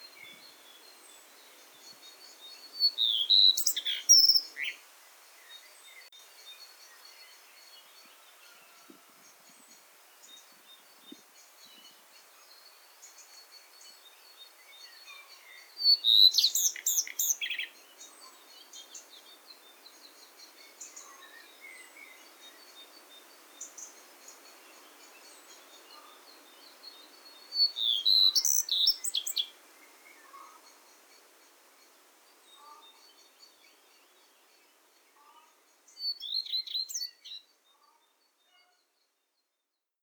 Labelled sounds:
Common Redstart (Phoenicurus phoenicurus)
- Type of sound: song